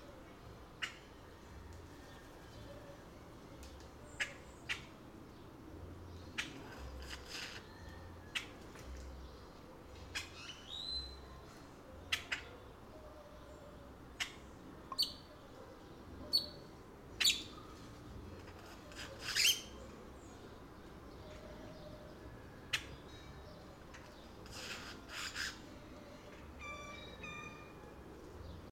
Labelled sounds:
Great-tailed Grackle (Quiscalus mexicanus)